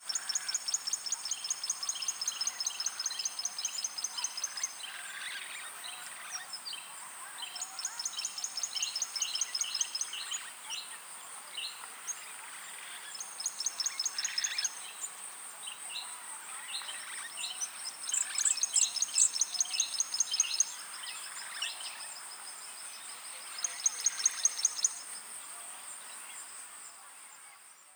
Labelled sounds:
Tawny-flanked Prinia (Prinia subflava)
- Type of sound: song
- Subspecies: subflava
- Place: Station de recherche de SOTUBA, Bamako, Mali
- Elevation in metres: 320
- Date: 2019-06-16 17:45